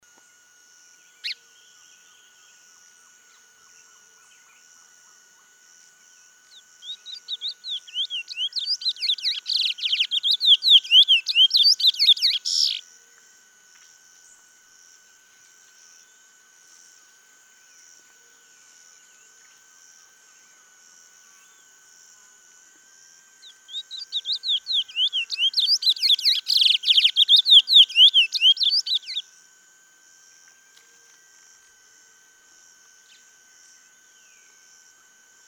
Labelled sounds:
Chestnut-bellied Seed Finch (Sporophila angolensis)
- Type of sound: call, song
- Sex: male
- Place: Caseara, TO, Brazil
- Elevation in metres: 180
- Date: 2002-01-26 08:25
- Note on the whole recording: flooded forest and wetland beside road to ferry - natural song of male 7-8m up on top of tree beside road